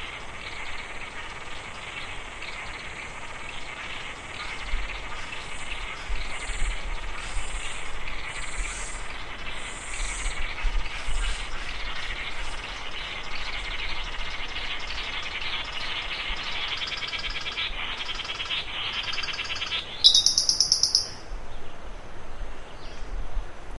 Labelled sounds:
Blue Manakin (Chiroxiphia caudata)
- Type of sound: song